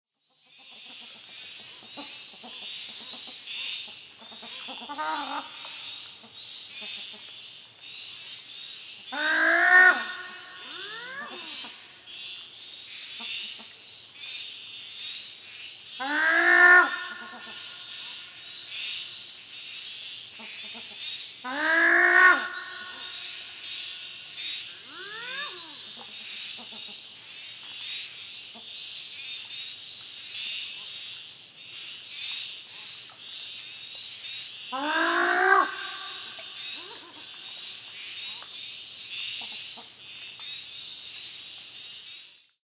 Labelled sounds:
Maned Duck (Chenonetta jubata)
- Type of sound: call, song
- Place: Gilgai Wetland, Pilliga, New South Wales, Australia
- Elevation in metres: 220
- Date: 2020-06-27 19:00